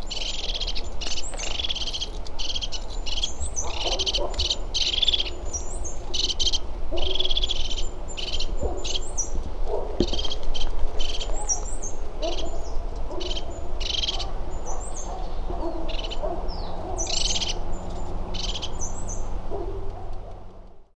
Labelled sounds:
European Crested Tit (Lophophanes cristatus)
- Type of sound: call